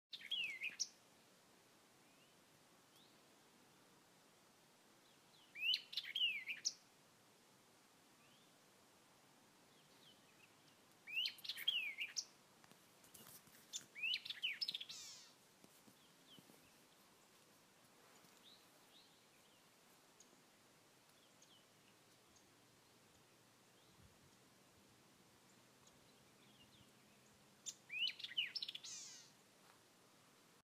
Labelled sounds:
White-eyed Vireo (Vireo griseus)
- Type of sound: call, song
- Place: Ocala National Forest (near Fort McCoy), Marion County, Florida, United States
- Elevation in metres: 20
- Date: 2015-03-28 07:30